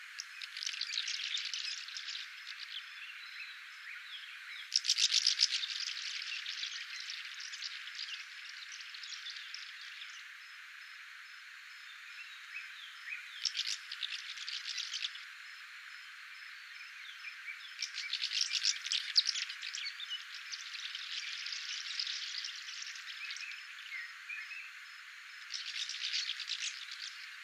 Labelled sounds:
Red-throated Cliff Swallow (Petrochelidon rufigula)
- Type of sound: call
- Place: Mkushi, Central Province, Zambia
- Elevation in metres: 1200
- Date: 2018-09-16 17:30